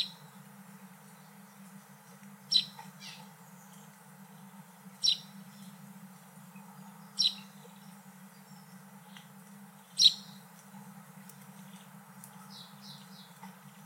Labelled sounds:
House Sparrow (Passer domesticus)
- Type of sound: call